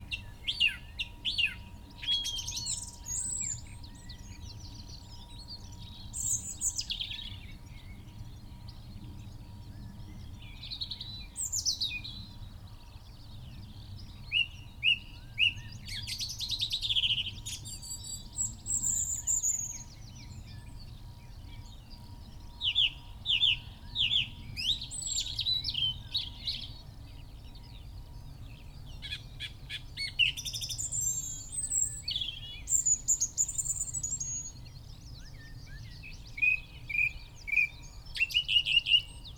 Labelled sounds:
Song Thrush (Turdus philomelos)
- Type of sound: song
- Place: Ryedale District (near West Lutton), North Yorkshire, England, United Kingdom
- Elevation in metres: 100
- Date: 2017-05-23 06:54